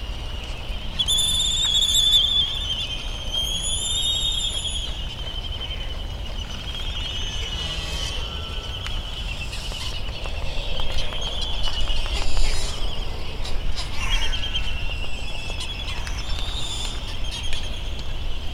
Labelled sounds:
Laysan Albatross (Phoebastria immutabilis)